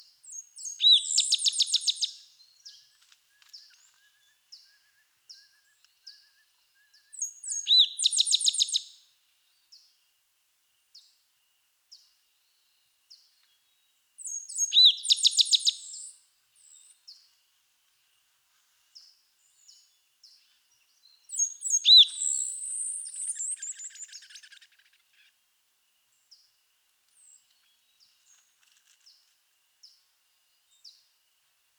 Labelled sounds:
Collared Towhee (Pipilo ocai)
- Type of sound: song
- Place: San Augustin Etla, camino al bosque, Mexico
- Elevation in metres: 1900
- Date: 2022-07-01 08:52